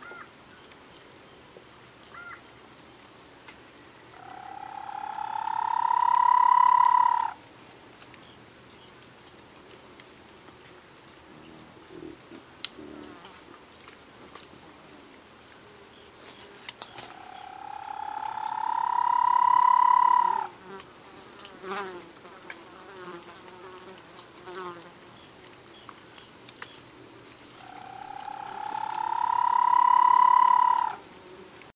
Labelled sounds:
White-breasted Tapaculo (Eleoscytalopus indigoticus)
- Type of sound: song